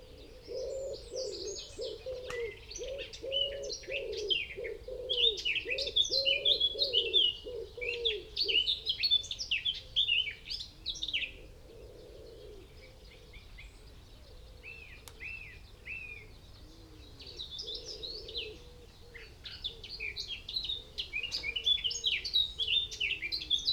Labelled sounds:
Eurasian Blackcap (Sylvia atricapilla)
- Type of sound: song